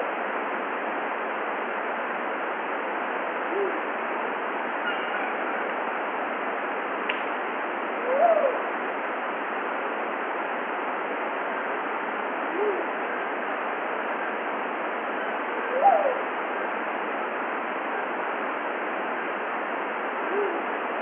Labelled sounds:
African Wood Owl (Strix woodfordii)
- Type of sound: call